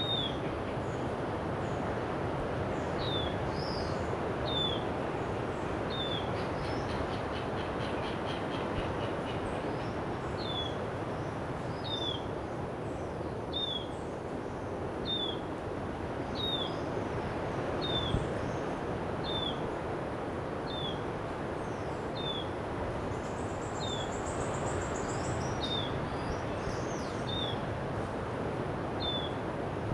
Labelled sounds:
White Tern (Gygis alba)